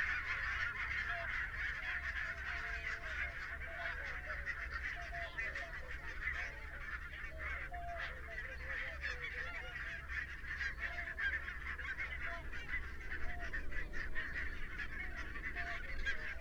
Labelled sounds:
Barnacle Goose (Branta leucopsis)